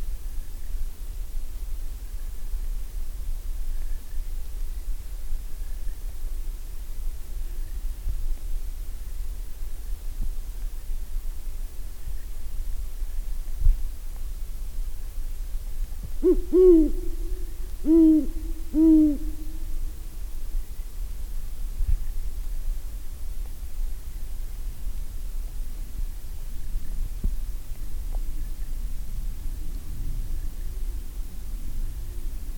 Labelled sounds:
Great Horned Owl (Bubo virginianus)
- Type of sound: song